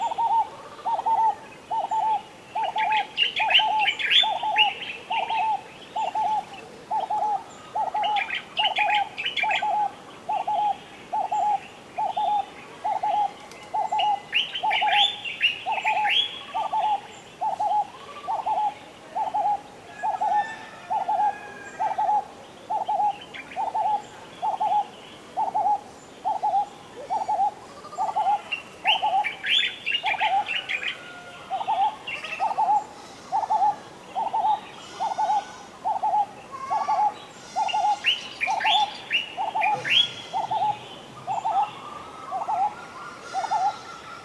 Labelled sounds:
Vinaceous Dove (Streptopelia vinacea)
- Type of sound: song
- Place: Kataba1 (near Kabadio), Bignona, Ziguinchor Region, Senegal
- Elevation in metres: 10
- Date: 2023-12-13 08:00